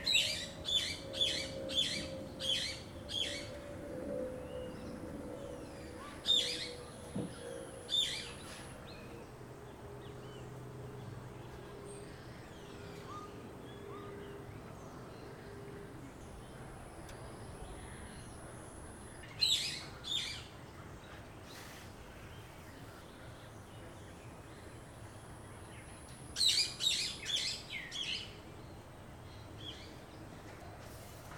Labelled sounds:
Boat-billed Flycatcher (Megarynchus pitangua)
- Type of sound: call, flight call, song
- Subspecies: pitangua
- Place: Cereté, Córdoba, Colombia
- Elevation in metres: 10
- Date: 2016-05-09 16:30
- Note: Pair flew into tail tree briefly, calling loudly. I glimpsed them as they flew off, calling. I observed size and shape of kiskadee, with yellow color of underparts. Original recording spliced to remove other sounds. Originally posted erroneously as Golden-crowned Flycatcher